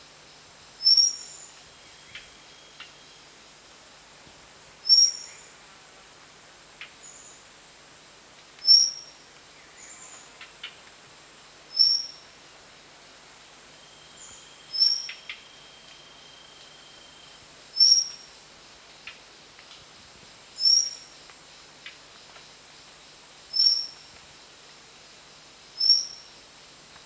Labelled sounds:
Lesser Shortwing (Brachypteryx leucophris)
- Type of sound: call
- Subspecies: wrayi
- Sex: male
- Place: Telecom loop. Fraser's Hill (Bukit Fraser), Pahang, Malaysia
- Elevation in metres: 1300
- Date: 1982-10-29 10:00
- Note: In dense undergrowth of ferns along stream. A second male in distance